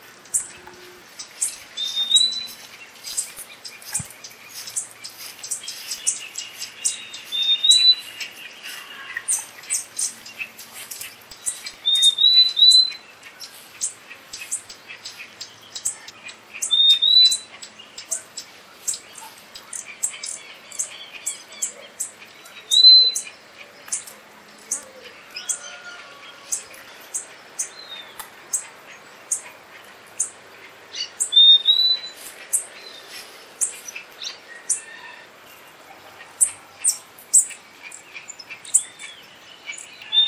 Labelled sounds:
Purple-throated Euphonia (Euphonia chlorotica)
- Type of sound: song